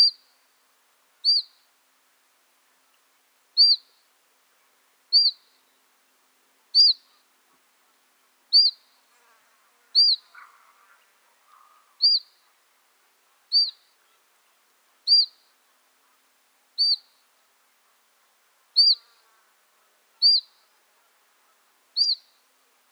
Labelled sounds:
Common Chiffchaff (Phylloscopus collybita)
- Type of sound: call